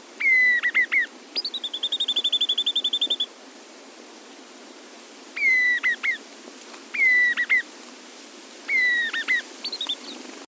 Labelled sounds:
Common Babbler (Argya caudata)